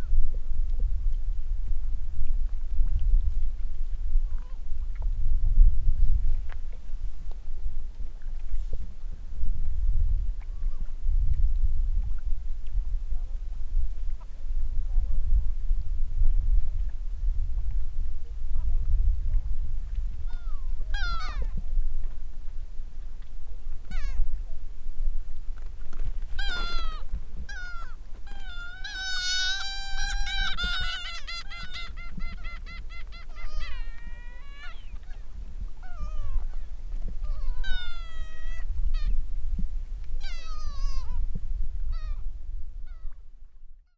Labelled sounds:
Sooty Gull (Ichthyaetus hemprichii)